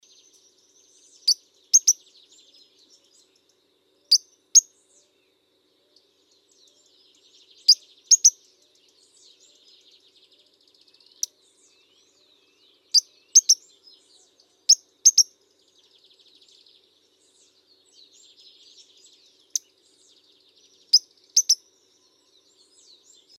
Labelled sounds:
Yellow-lored Tody-Flycatcher (Todirostrum poliocephalum)
- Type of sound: call
- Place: Cunha. Sítio Paraitinga, Brazil
- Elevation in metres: 780
- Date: 2002-12-31 05:39